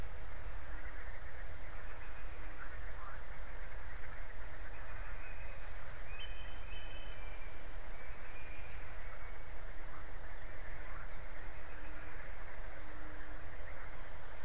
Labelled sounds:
Eurasian Stone-curlew (Burhinus oedicnemus)
- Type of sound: nocturnal flight call
- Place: Arrondissement d'Arles (near Arles), Bouches-du-Rhone, Provence-Alpes-Côte d'Azur, France
- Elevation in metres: 0
- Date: 2024-04-05 05:30